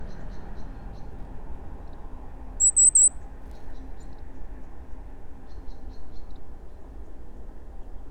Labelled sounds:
Goldcrest (Regulus regulus)
- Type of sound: call
- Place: Ryedale District (near Weaverthorpe), North Yorkshire, England, United Kingdom
- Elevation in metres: 120
- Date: 2016-10-26 08:30
- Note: Goldcrest call ... not filtered ... parabolic ... background noise